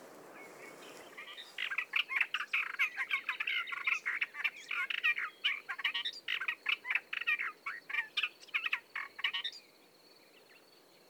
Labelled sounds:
Olive-tree Warbler (Hippolais olivetorum)
- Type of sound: song
- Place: Primorsko North, Bulgaria
- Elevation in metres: 80
- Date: 2022-05-09 20:46
- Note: Likely disturbed by approach, started singing. Different location / bird, if compared to other recordings from 8-11 May in this area